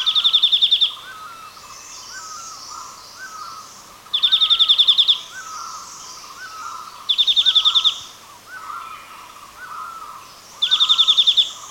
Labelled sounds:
Chestnut-vented Nuthatch (Sitta nagaensis)
- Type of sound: song